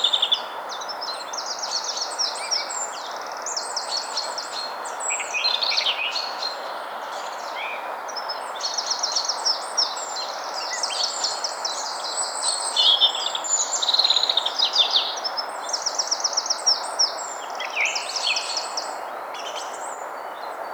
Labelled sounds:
European Robin (Erithacus rubecula)
- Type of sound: song